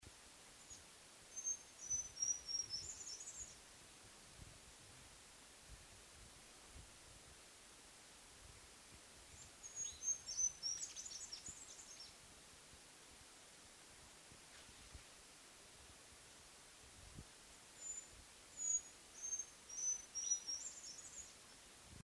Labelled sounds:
Masked Flowerpiercer (Diglossa cyanea)
- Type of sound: song
- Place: Reserva Natural Herederos del Planeta El Encano, Colombia
- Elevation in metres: 2800
- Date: 2014-05-17 11:00
- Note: Bosque secundario en regeneración, Reserva Herederos del Planeta, El Encano